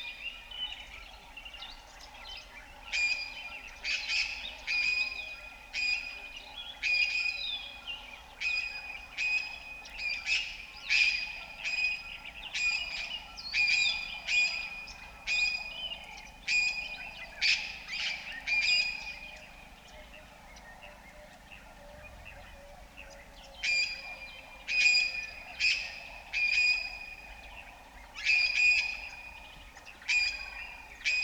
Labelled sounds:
Brown-necked Parrot (Poicephalus fuscicollis)
- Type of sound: call